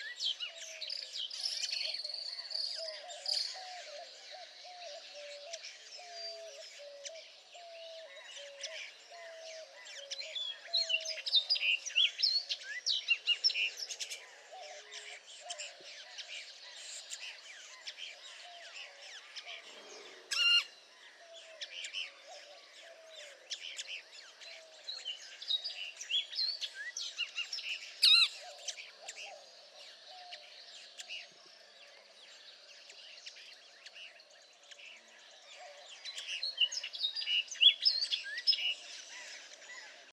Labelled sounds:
Orchard Oriole (Icterus spurius)
- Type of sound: song